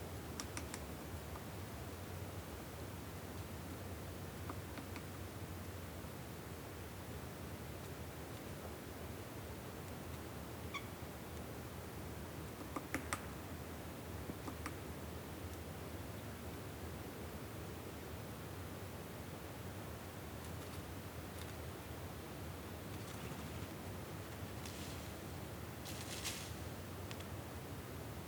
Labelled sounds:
Great Spotted Woodpecker (Dendrocopos major)
- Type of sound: foraging sound